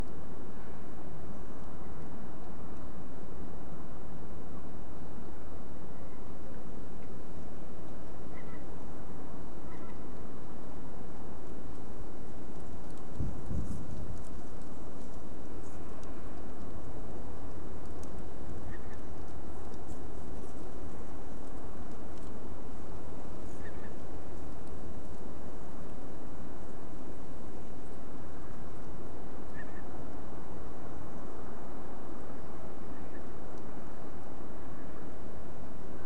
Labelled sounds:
Pink-footed Goose (Anser brachyrhynchus)
- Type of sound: nocturnal flight call
- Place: Loon-Plage, Nord, Hauts-de-France, France
- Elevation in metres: 10
- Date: 2020-02-10 04:22